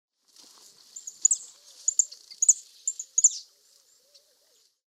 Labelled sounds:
Malachite Kingfisher (Corythornis cristatus)